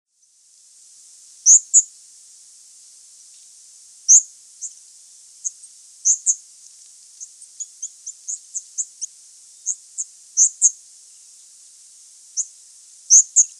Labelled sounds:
Crowned Slaty Flycatcher (Griseotyrannus aurantioatrocristatus)
- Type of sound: song
- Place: PN Lihue Calel, La Pampa, Argentina